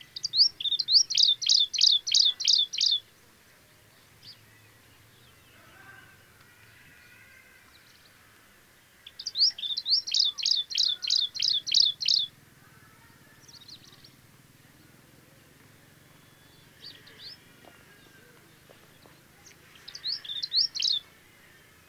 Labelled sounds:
Rufous-fronted Prinia (Prinia buchanani)